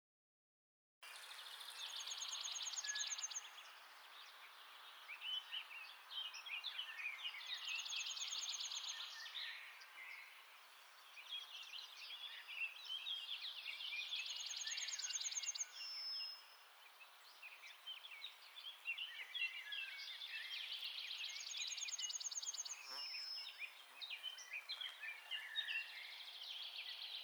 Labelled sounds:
Yellowhammer (Emberiza citrinella)
- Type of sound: song
- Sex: male
- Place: Paseka, Bruntál, Moravskoslezský kraj, Czech Republic
- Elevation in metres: 460
- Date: 2020-06-24 04:30
- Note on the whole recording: High pass filter 12dB/1kHz